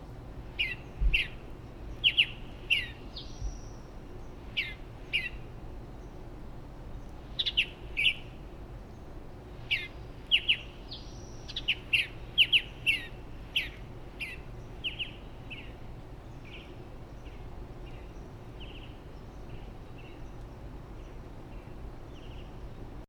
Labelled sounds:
Western Bluebird (Sialia mexicana)
- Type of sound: song